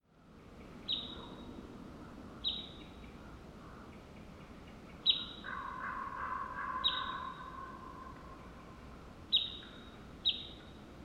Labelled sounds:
Parrot Crossbill (Loxia pytyopsittacus)
- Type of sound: call, flight call
- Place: Bäcksjön, Umeå, Västerbottens län, Sweden
- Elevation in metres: 70
- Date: 2019-03-26 07:00